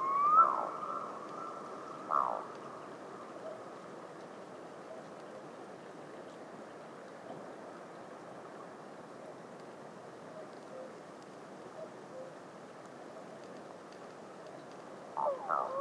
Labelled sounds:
Black-throated Loon (Gavia arctica)
- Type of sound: song